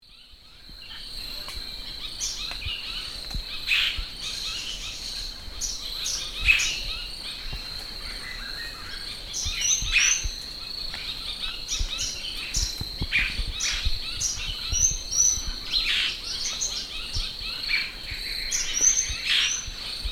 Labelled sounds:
Grey-headed Greenbul (Phyllastrephus poliocephalus)
- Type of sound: call
- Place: Woteva Forest, Cameroon
- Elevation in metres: 1450
- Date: 2018-02-11 11:00
- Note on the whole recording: Calls from a couple (or small group?) of birds along the edge of submontane forest